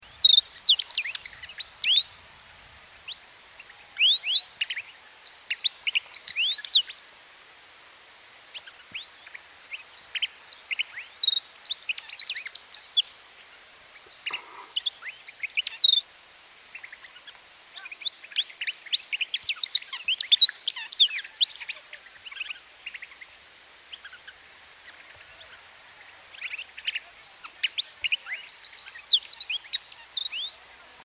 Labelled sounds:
Ethiopian Siskin (Serinus nigriceps)
- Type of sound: song
- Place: Gaysay Valley, Bale Mnts, Ethiopia
- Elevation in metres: 3100
- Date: 2015-12-13